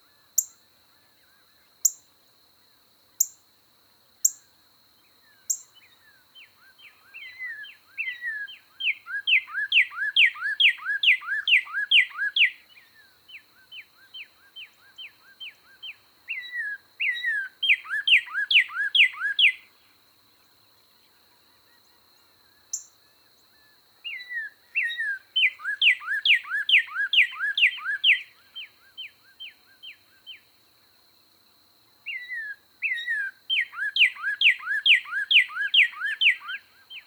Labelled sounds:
Northern Cardinal (Cardinalis cardinalis)